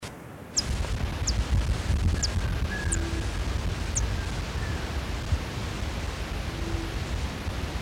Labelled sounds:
Rainbow Starfrontlet (Coeligena iris)
- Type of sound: flight call
- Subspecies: hesperus
- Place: Azuay: se-slope Cerro Quillotuñi, Ecuador
- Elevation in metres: 2500
- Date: 1998-11-15 7:15